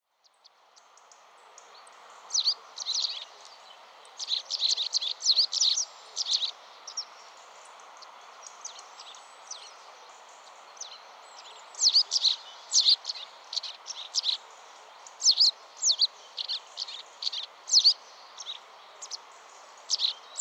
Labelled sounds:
White Wagtail (Motacilla alba)
- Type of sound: call, flight call
- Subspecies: alba
- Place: Sisalde, Ames, A Coruña, Galicia, Spain
- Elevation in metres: 30
- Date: 2023-11-23 17:00
- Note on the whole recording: A group walking through a flooded meadow foraging for insects